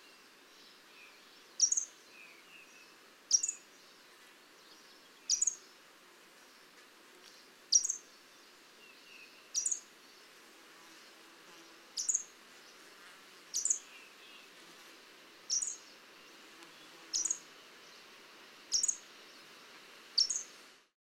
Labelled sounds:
Gansu Leaf Warbler (Phylloscopus kansuensis)
- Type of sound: call